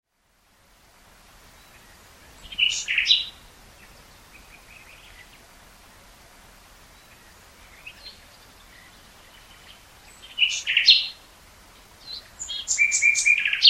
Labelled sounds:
Common Nightingale (Luscinia megarhynchos)
- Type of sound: song
- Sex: male
- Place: Borovata gora, Strelcha, Pazardzhik Province, Bulgaria
- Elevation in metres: 480
- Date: 2015-05-26 18:50